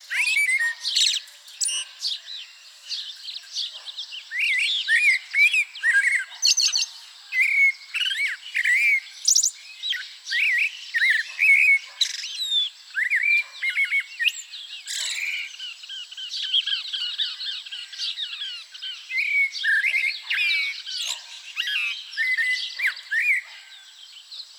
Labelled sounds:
Rufous-backed Thrush (Turdus rufopalliatus)
- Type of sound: song
- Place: Oaxaca, San Augustin Etla, terreno de Golf, Mexico
- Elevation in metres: 1700
- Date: 2022-05-28 10:56